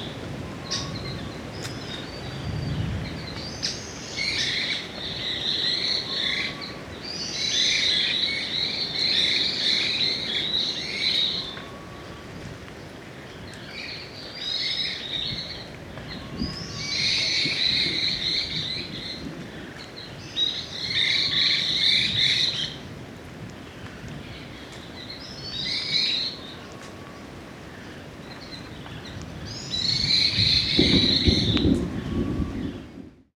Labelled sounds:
White-throated Laughingthrush (Pterorhinus albogularis)
- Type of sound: call